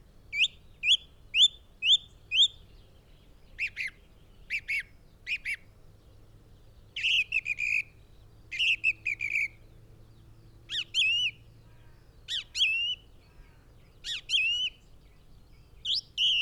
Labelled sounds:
Song Thrush (Turdus philomelos)
- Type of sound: song